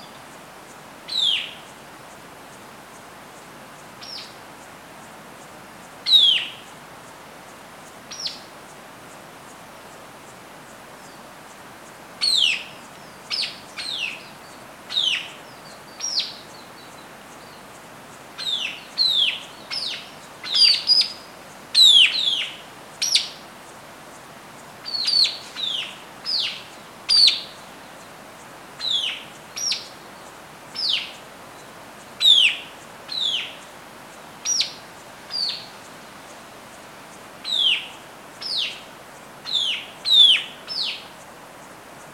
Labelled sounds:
White-capped Tanager (Sericossypha albocristata)
- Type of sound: call